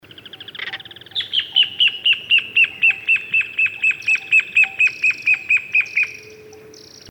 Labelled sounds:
Pale-legged Hornero (Furnarius leucopus)
- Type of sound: song
- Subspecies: assimilis
- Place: Brazil West of Jeremoabo, Bahia, Brazil
- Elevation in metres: 280
- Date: 2004-03-25 07:48